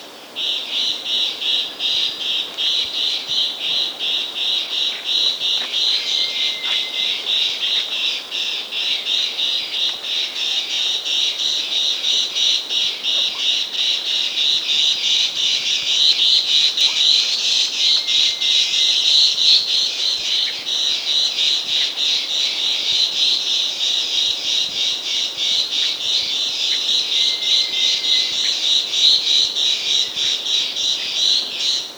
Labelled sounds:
Steere's Liocichla (Liocichla steerii)
- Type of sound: call
- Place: Taiwan, Nantou County, Taiwan Province
- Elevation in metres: 1100
- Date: 1984-07-11 09:40
- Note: One in undergrowth in broadleaf evergreen forest on slope above the village